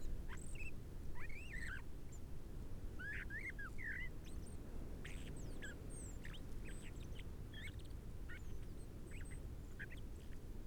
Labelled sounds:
Common Blackbird (Turdus merula)